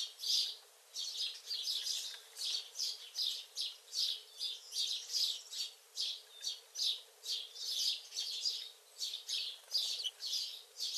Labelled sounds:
House Sparrow (Passer domesticus)